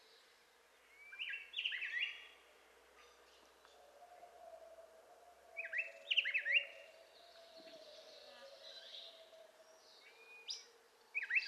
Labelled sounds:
Yellow Grosbeak (Pheucticus chrysopeplus)
- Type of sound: song